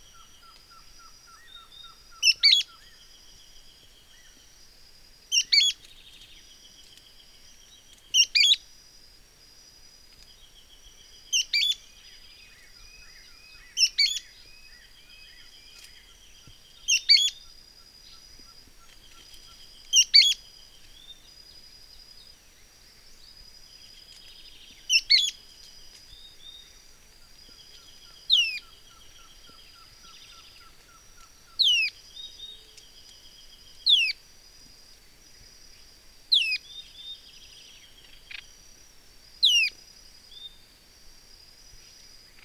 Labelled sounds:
Sooty-fronted Spinetail (Synallaxis frontalis)